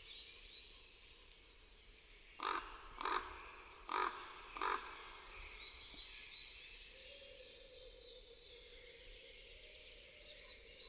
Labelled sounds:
Northern Raven (Corvus corax)
- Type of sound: call